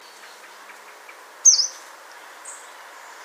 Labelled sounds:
Yellow-browed Warbler (Phylloscopus inornatus)
- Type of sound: call
- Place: De Cocksdorp, Texel, Netherlands
- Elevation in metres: 0
- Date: 2013-10-18 16:00
- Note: One of three birds, migrants